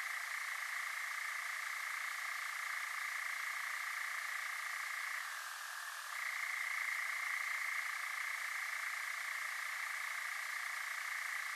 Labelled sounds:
European Nightjar (Caprimulgus europaeus)
- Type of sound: song